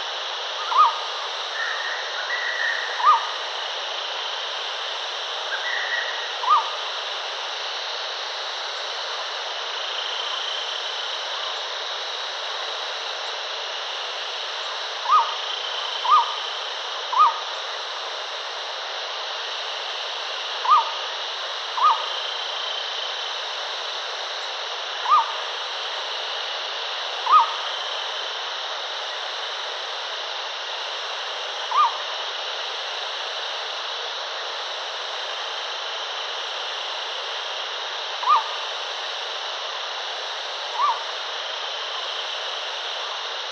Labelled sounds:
Golden-throated Barbet (Psilopogon franklinii)
- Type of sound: song